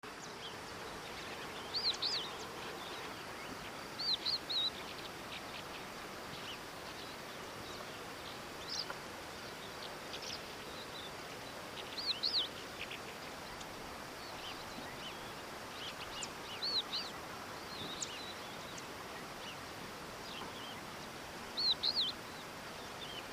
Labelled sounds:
Crested Lark (Galerida cristata)
- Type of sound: call, flight call
- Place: brazo del este, sevilla, andalucía, Spain
- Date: 2015-08-01
- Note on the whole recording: Este ecosistema consiste en una serie de arrozales, sus canales de irrigación y algunas zonas esteparias. Sobre todo en los canales hay una gran cantidad de vegetación asociada al agua y gran diversidad de aves palustres